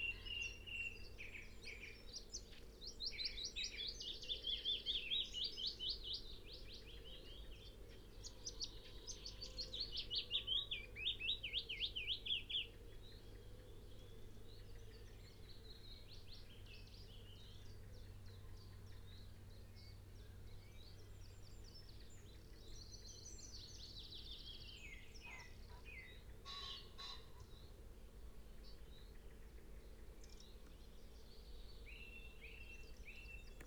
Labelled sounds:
Song Thrush (Turdus philomelos)
- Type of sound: song